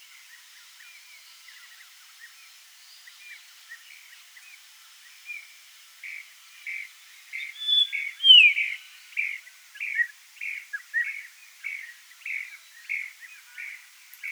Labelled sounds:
Black-winged Cuckooshrike (Lalage melaschistos)
- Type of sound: song